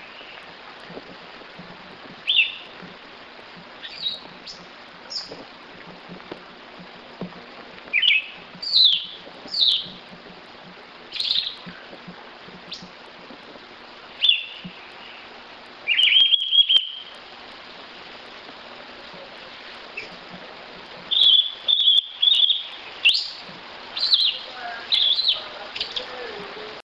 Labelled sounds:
Yellow-legged Thrush (Turdus flavipes)
- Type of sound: song